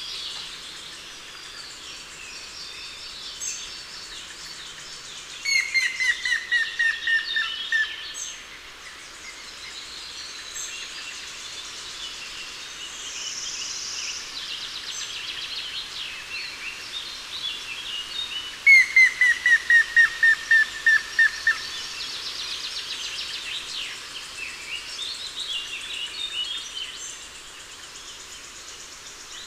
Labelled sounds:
Grey-headed Woodpecker (Picus canus)
- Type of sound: song